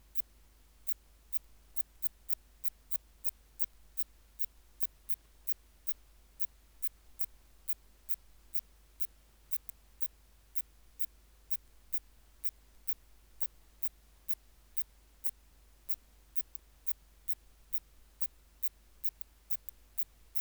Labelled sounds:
Sickle-bearing Bush-cricket (Phaneroptera falcata)